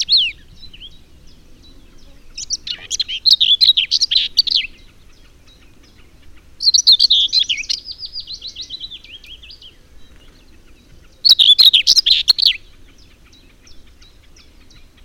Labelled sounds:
Common Whitethroat (Curruca communis)
- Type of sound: song